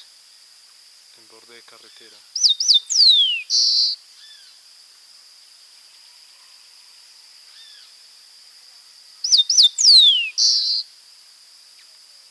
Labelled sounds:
Rufous-collared Sparrow (Zonotrichia capensis)
- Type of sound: song